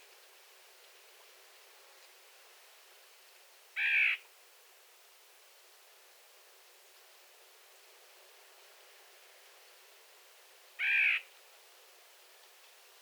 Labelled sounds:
Rufous-capped Antshrike (Thamnophilus ruficapillus)
- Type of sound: call